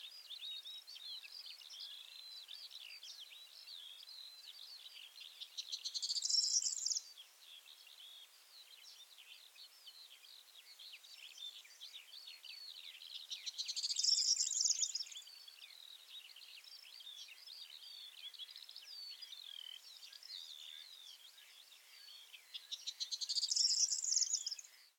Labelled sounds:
Corn Bunting (Emberiza calandra)
- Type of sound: song